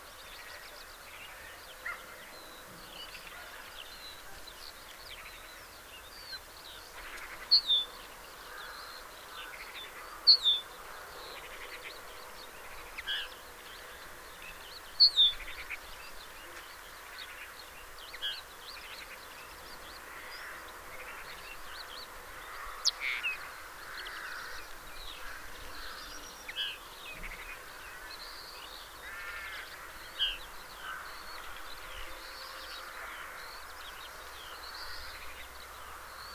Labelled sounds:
Common Linnet (Linaria cannabina)
- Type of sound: call